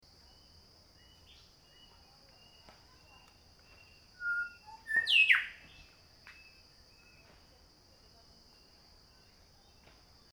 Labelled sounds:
Sepik-Ramu Shrikethrush (Colluricincla tappenbecki)
- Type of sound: call
- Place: Mount Hagen, Dei District, Western Highlands Province, Papua New Guinea
- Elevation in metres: 1700
- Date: 2018-12-24 09:00